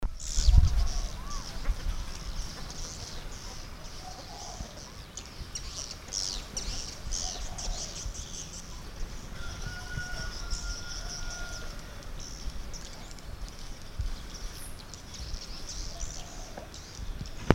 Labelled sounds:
Edible-nest Swiftlet (Aerodramus fuciphagus)
- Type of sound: flight call
- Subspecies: vestitus
- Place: Labuhan Maringgai, Kabupaten Lampung Timur, Lampung, Indonesia
- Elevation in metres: 0
- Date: 2019-11-15 16:00